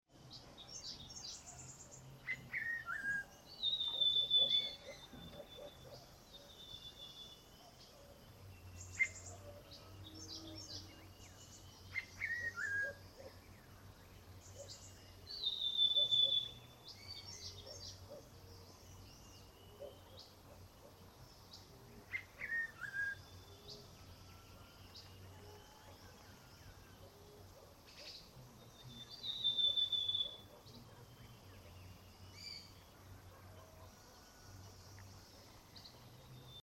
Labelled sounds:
Grey-sided Laughingthrush (Pterorhinus caerulatus)
- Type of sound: call, song
- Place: Yuksom, West Sikkim, Sikkim, India
- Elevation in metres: 1600
- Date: 2016-05-12 06:23